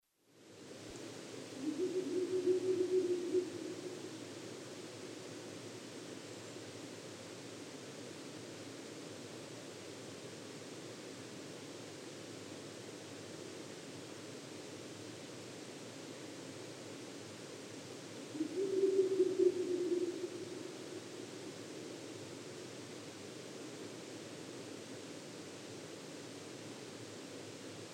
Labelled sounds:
Ural Owl (Strix uralensis)
- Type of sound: call
- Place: Södra Flänningen, N of Östervåla, Uppland, Sweden
- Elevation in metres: 70
- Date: 2014-03-18 05:10
- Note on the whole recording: Whoo-whoo-whoo.... call ("defensivläte")